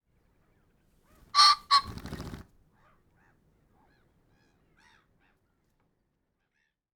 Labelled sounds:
Common Pheasant (Phasianus colchicus)
- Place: Park Marquenterre (near Saint-Quentin-en-Tourmont), Somme, Hauts-de-France, France
- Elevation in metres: 10
- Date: 2022-03-27 15:15